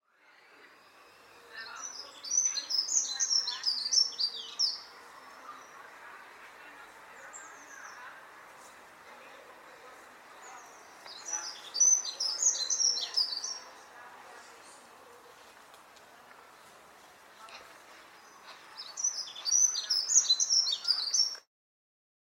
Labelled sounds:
Dunnock (Prunella modularis)
- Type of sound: song
- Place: Genneper Parken, Eindhoven, Noord-Brabant, Netherlands
- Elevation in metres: 20
- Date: 2020-06-15 8:58